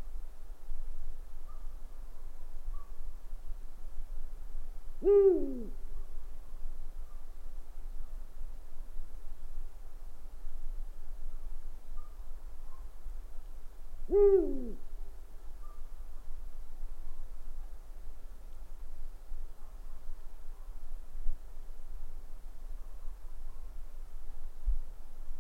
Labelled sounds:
Eurasian Eagle-Owl (Bubo bubo)
- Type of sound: song